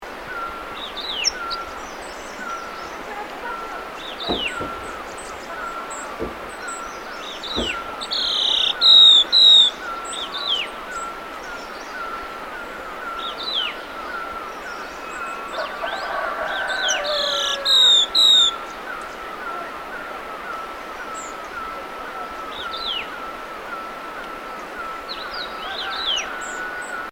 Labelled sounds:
Bhutan Laughingthrush (Trochalopteron imbricatum)
- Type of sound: song
- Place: Lama Camp, Arunachal Pradesh, India
- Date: 2009-02-14